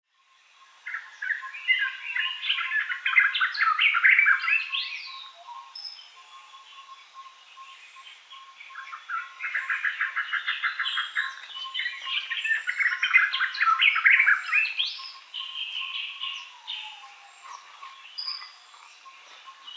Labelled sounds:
Little Greenbul (Eurillas virens)
- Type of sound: song
- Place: The Neck, Bwindi NP, Kinkiizi, Kanungu, Western Region, Uganda
- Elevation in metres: 1500
- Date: 2015-02-28 14:00
- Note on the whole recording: Habitat: second growth forest, primary evergreen forest